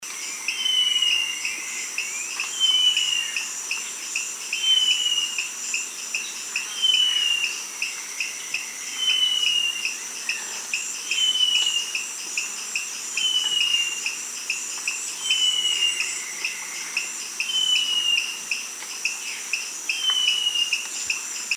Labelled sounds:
Tawny-crowned Greenlet (Tunchiornis ochraceiceps)
- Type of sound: song
- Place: Reserva Extrativista Alto Juruá. Pedra Pintada, Brazil
- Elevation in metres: 240
- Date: 1999-09-17 11:55